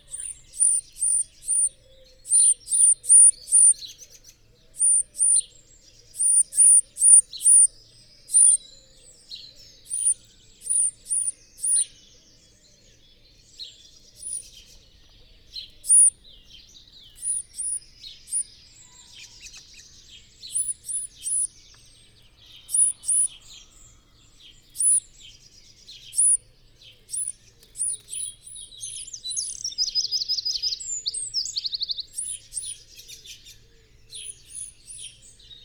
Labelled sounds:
Eurasian Blue Tit (Cyanistes caeruleus)
- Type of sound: song